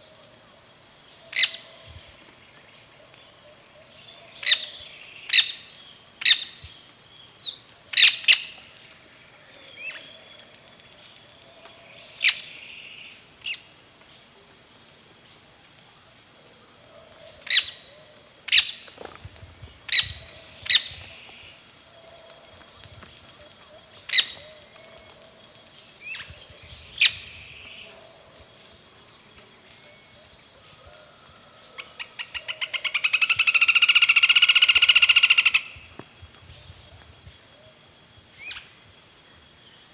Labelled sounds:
Rufous Hornero (Furnarius rufus)
- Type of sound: call